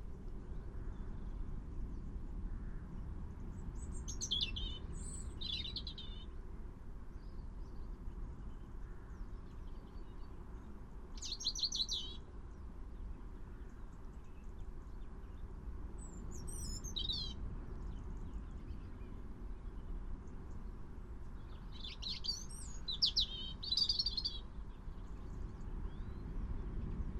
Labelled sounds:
European Robin (Erithacus rubecula)
- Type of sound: song